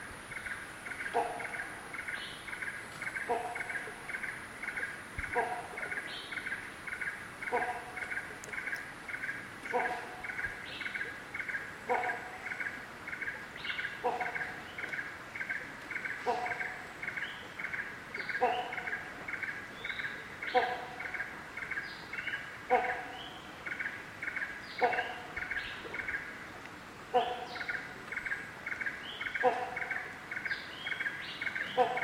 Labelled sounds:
Great Hornbill (Buceros bicornis)
- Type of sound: call
- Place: Kaeng Krachan National Park, Ban Krang, KM 15-18, Phetchaburi, Thailand
- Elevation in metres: 320
- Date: 2015-01-30 16:00